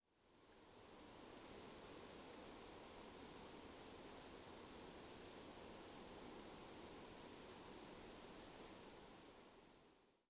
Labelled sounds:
Grey Wagtail (Motacilla cinerea)
- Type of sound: nocturnal flight call
- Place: Robertsfors Ö, Robertsfors Municipality, Västerbottens län, Sweden
- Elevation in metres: 0
- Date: 2022-10-24 04:00